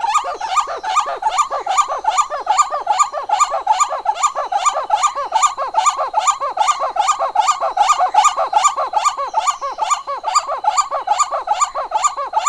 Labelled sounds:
Spot-winged Wood Quail (Odontophorus capueira)